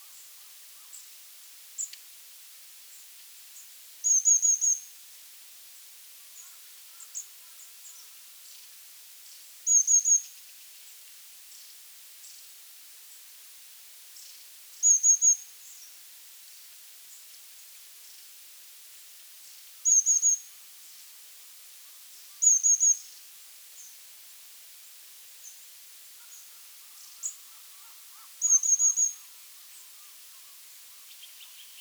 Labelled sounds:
Long-tailed Tit (Aegithalos caudatus)
- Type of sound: call